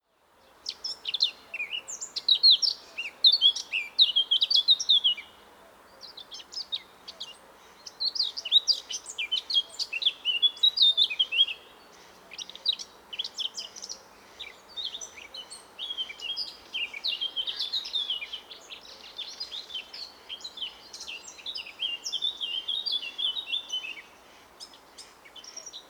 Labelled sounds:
Eurasian Blackcap (Sylvia atricapilla)
- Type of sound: song
- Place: Tychy, Tychy, śląskie, Poland
- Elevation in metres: 260
- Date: 2019-06-13 06:38
- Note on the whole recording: Bushes on a wet meadow, edge of the city, high pass filter 1800 Hz 6 dB, ZOOM H1n